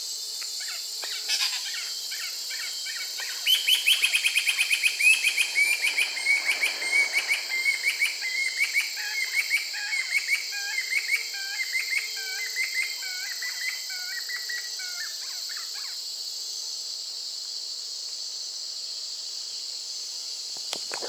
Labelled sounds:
Brown-banded Puffbird (Notharchus ordii)
- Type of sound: song
- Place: Reserva Natural Palmarí, Rio Javarí, AM, Brazil
- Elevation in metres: 79
- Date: 2020-10-09 09:30